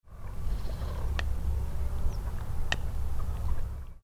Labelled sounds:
Eurasian Coot (Fulica atra)
- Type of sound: call
- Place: Kalvebod Fallen, Capital Region of Denmark, Denmark
- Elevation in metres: 0
- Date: 2014-11-07 09:30
- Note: habitat: reeds near a seashore Sound made with the birds peak